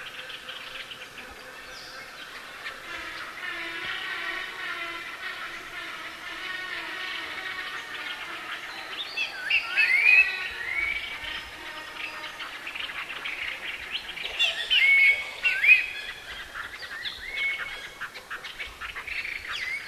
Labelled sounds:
Tanzanian Illadopsis (Illadopsis distans)